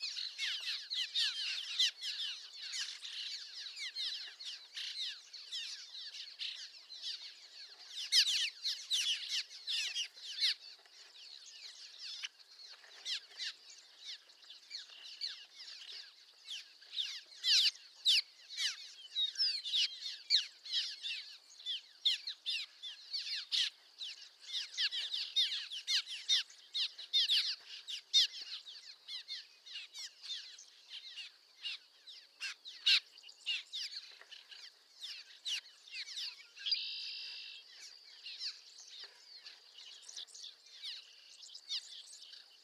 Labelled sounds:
American Cliff Swallow (Petrochelidon pyrrhonota)
- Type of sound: call